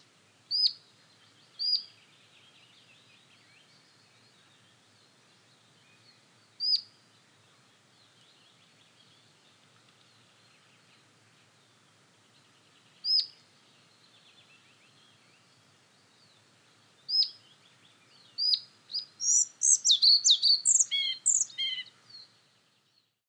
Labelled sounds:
Collared Flycatcher (Ficedula albicollis)
- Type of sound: song